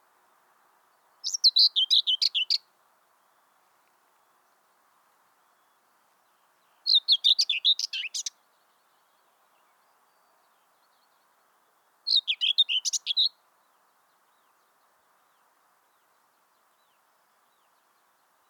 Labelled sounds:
Common Whitethroat (Curruca communis)
- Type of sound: song